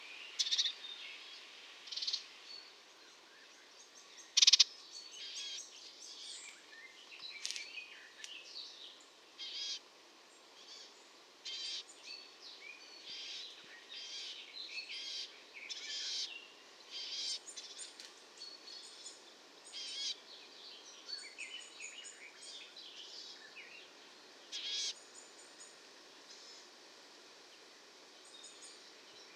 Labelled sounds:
Icterine Warbler (Hippolais icterina)
- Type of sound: call, flight call
- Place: Tähtvere Parish, Tartu maakond, Estonia
- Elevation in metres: 30
- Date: 2020-07-05 21:00
- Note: Third call in flight